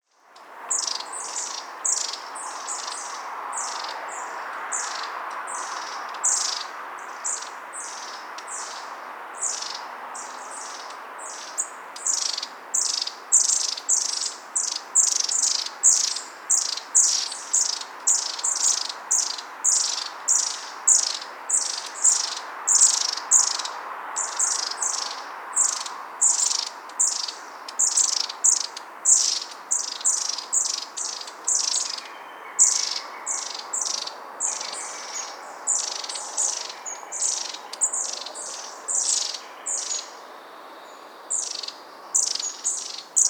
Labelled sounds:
Long-tailed Tit (Aegithalos caudatus)
- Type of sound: call
- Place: Montlouis-sur-Loire, Indre-et-Loire, Centre-Val de Loire, France
- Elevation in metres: 80
- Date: 2022-12-29 17:00